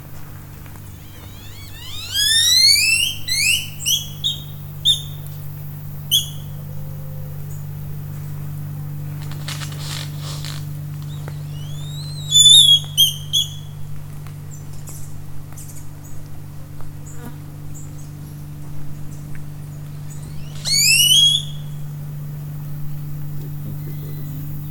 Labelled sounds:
Great-tailed Grackle (Quiscalus mexicanus)
- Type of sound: call, song
- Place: Playa Sandalos Osa Peninsula, Costa Rica
- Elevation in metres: 1
- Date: 2020-03-07 09:00